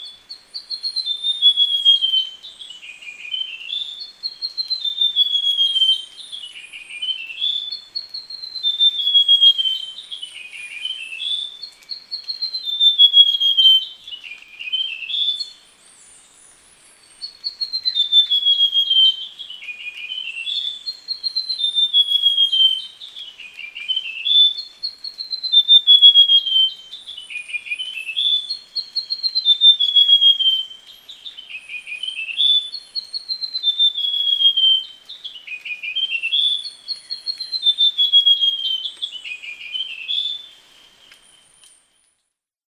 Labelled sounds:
Russet-crowned Warbler (Myiothlypis coronata)
- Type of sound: song